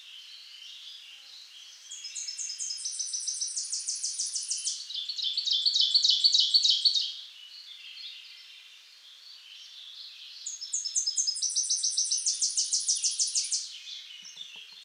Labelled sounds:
Tennessee Warbler (Leiothlypis peregrina)
- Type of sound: song